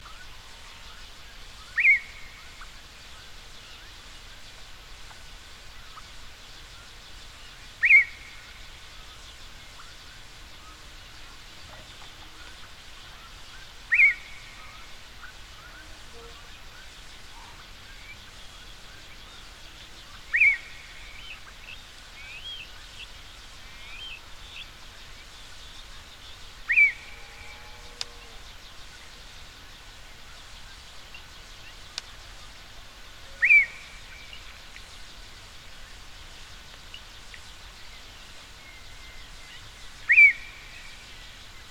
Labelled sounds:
Red-winged Tinamou (Rhynchotus rufescens)
- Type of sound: ID certainty 100%. (Archiv. tape 381 side A track 13 seq. A)